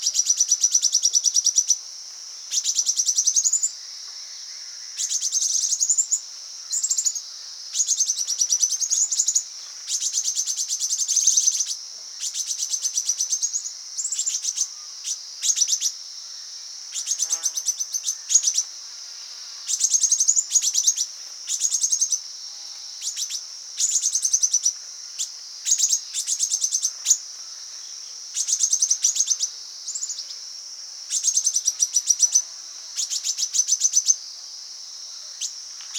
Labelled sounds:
Crimson Sunbird (Aethopyga siparaja)